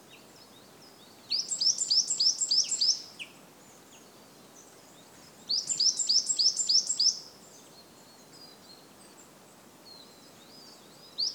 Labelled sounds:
Coal Tit (Periparus ater)
- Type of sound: song